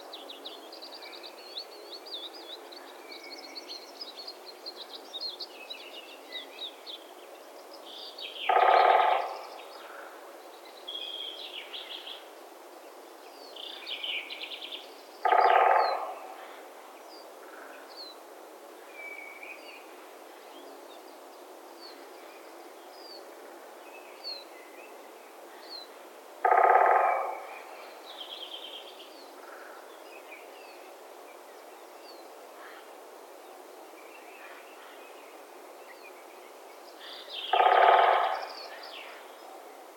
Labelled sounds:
Great Spotted Woodpecker (Dendrocopos major)